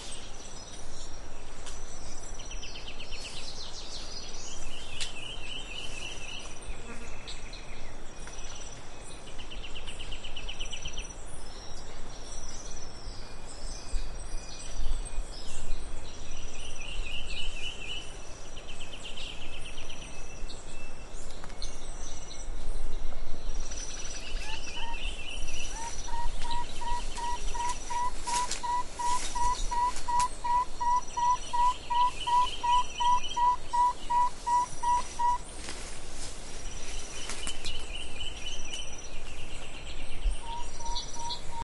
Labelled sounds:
Spotted Bamboowren (Psilorhamphus guttatus)
- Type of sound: song